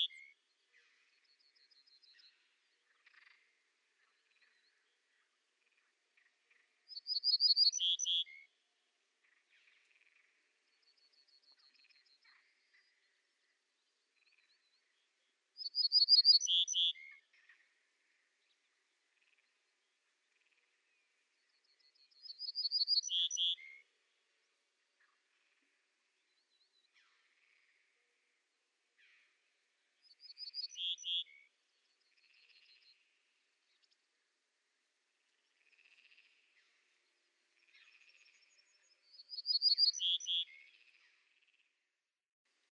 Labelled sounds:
Ortolan Bunting (Emberiza hortulana)
- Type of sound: song